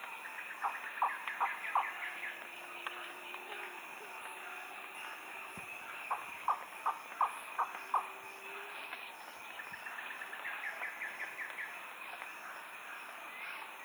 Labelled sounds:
Manu Antbird (Cercomacra manu)